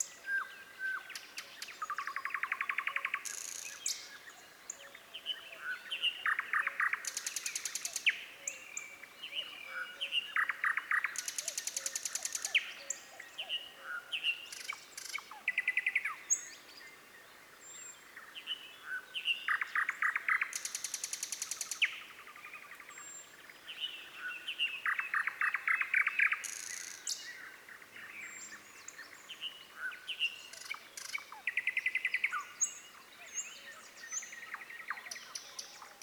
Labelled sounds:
Thrush Nightingale (Luscinia luscinia)
- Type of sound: song